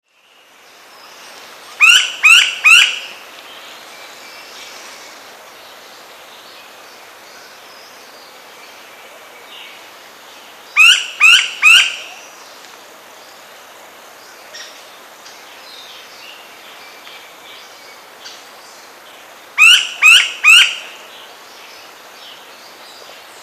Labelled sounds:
Helmeted Woodpecker (Celeus galeatus)
- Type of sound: song
- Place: Intervales State Park. Carmo road, Brazil
- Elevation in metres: 900
- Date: 2012-10-25 07:00